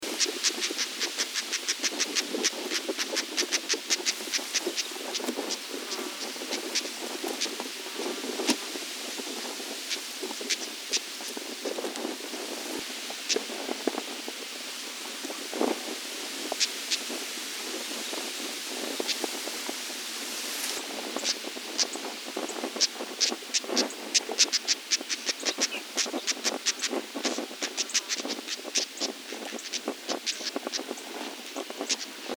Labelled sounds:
Stejneger's Stonechat (Saxicola stejnegeri)
- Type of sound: call
- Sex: male
- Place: Honghe National Nature Reserve, Heilongjiang, China
- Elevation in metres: 50
- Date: 2012-07-01 16:00
- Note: A pair in long grass (about 50cm high) at the edge of a swampy grass plain with scattered bushes. Both female and male are calling here, perhaps an alarm call